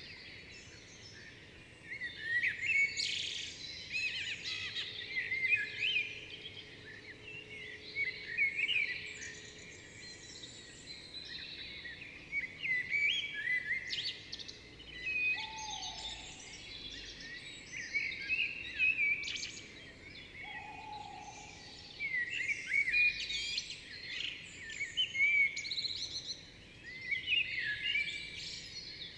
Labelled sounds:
Common Blackbird (Turdus merula)
- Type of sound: song